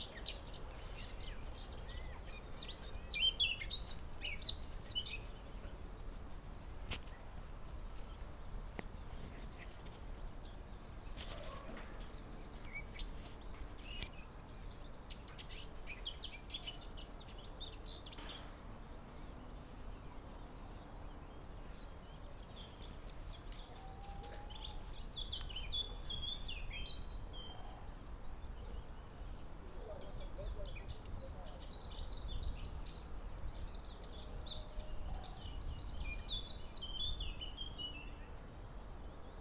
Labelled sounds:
Eurasian Blackcap (Sylvia atricapilla)
- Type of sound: song